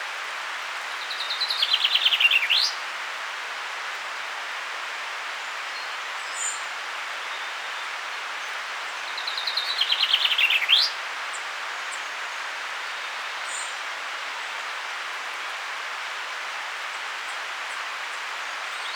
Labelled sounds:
Common Chaffinch (Fringilla coelebs)
- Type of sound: song